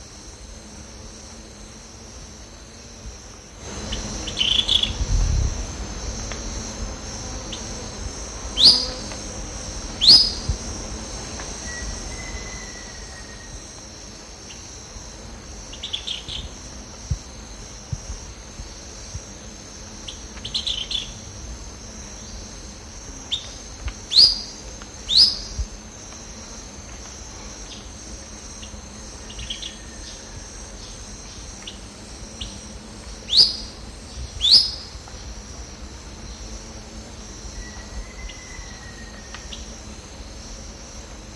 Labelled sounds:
Yellow-olive Flatbill (Tolmomyias sulphurescens)
- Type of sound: song